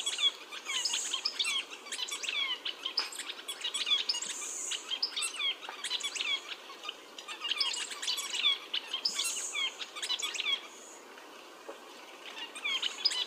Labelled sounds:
Chestnut-breasted Chlorophonia (Chlorophonia pyrrhophrys)